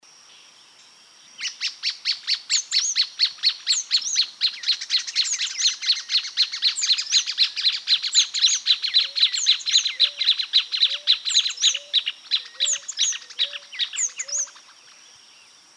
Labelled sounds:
Rufous-fronted Thornbird (Phacellodomus rufifrons)
- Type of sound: duet
- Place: Fazenda Branca dos Tavares, União dos Palmares, Alagoas, Brazil
- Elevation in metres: 300
- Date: 2004-03-18 5:43